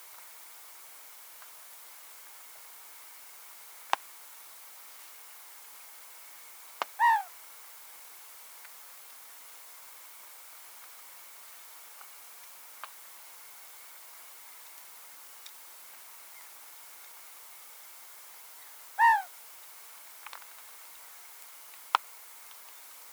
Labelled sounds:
Long-whiskered Owlet (Xenoglaux loweryi)
- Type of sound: song